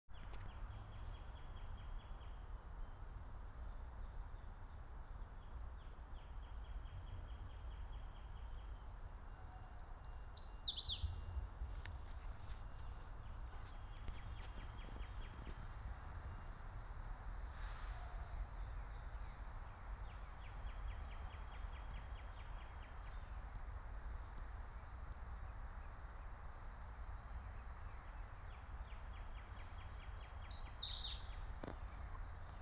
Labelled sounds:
Swainson's Warbler (Limnothlypis swainsonii)
- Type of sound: song
- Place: Village Point Preserve, Daphne, Baldwin County, Alabama, United States
- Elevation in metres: 20
- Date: 2023-04-07 09:29